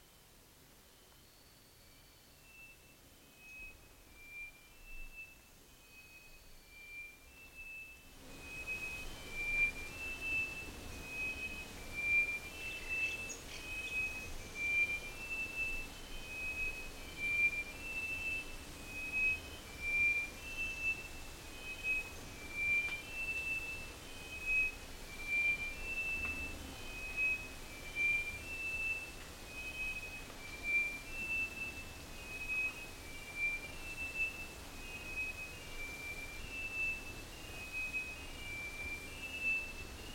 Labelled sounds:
Chestnut-breasted Wren (Cyphorhinus thoracicus)
- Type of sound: song
- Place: Corregimiento de Bitaco, Finca Montebello, Chicoral, La Cumbre, Valle del Cauca, Colombia
- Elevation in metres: 2020